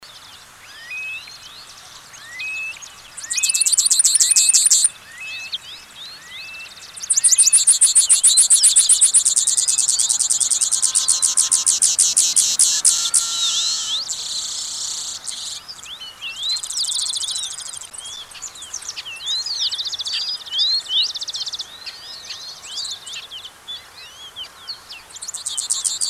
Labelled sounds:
Grassland Yellow Finch (Sicalis luteola)
- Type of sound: song
- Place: Tablas Monte, Cochabamba, Bolivia
- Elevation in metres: 2700
- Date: 2000-02-13 08:30